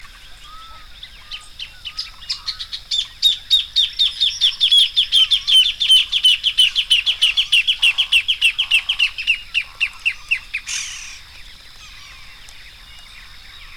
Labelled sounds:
Greater Thornbird (Phacellodomus ruber)
- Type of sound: duet, song
- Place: Transpantaneira, Mato Grosso, Brazil
- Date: 2005-07-28 07:30
- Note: ID certainty 90%. (Archiv. tape 376 side B track 4 seq. A)